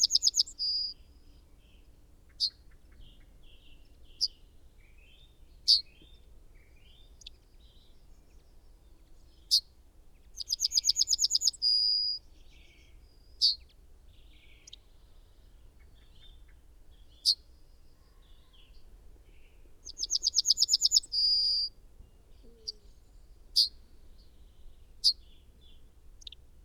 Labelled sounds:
Yellowhammer (Emberiza citrinella)